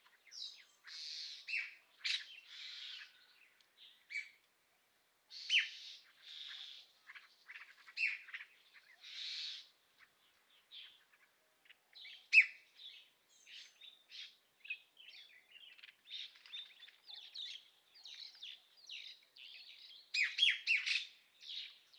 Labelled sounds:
Masked Laughingthrush (Pterorhinus perspicillatus)